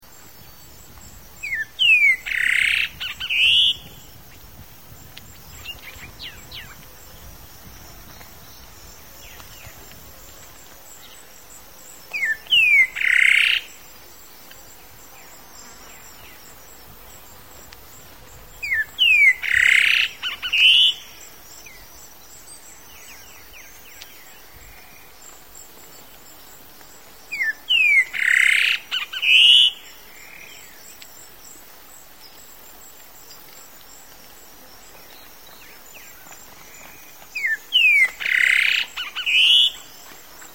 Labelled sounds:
Blue-grey Saltator (Saltator coerulescens)
- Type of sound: song
- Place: Ibasiriri, Izozog, Santa Cruz, Bolivia
- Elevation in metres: 400
- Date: 1995-02-19 9:15
- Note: Humid, green, irrigated fields near the river. Much surrounding shrubbery